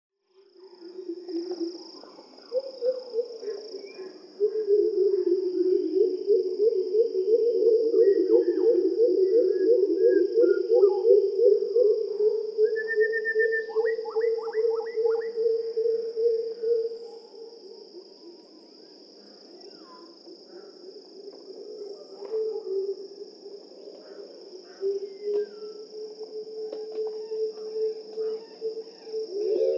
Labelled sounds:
Andaman Coucal (Centropus andamanensis)
- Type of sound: song
- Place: Road to Chidya Tapu, South Andaman County, Andaman and Nicobar Islands, India
- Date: 2017-04-21 17:45